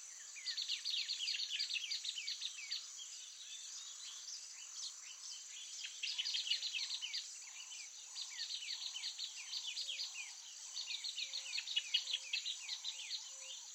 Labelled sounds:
White-chinned Prinia (Schistolais leucopogon)
- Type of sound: song